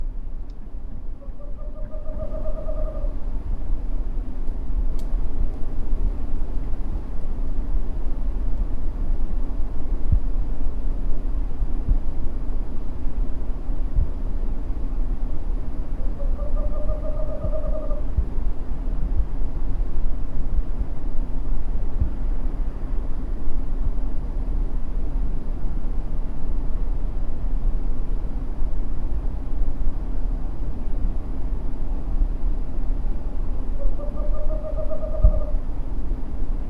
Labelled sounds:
Western Screech Owl (Megascops kennicottii)
- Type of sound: song
- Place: Mountain View, Santa Clara County, California, United States
- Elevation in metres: 50
- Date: 2014-01-31 03:50